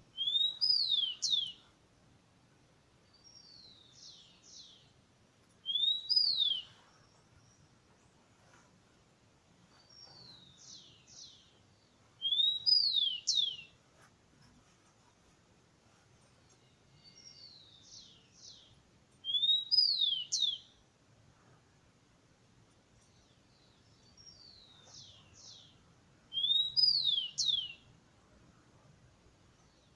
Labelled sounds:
Rufous-collared Sparrow (Zonotrichia capensis)